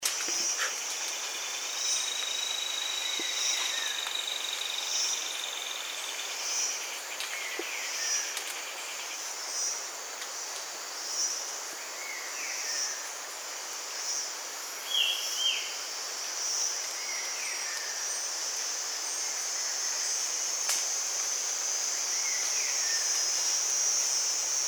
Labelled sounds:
Semicollared Puffbird (Malacoptila semicincta)
- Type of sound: song
- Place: Amazonia Lodge, Madre de Dios, Peru
- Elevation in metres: 480
- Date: 2014-07-22 09:30
- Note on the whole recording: Song (the trill) in response to playback from a bird perched about 3m up in understory of humid primary forest at gap edge on hill above lodge. Lots of insect noise